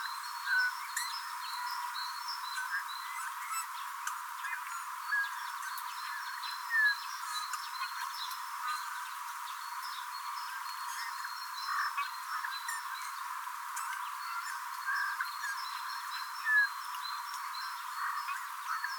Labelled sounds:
Eurasian Bullfinch (Pyrrhula pyrrhula)
- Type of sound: song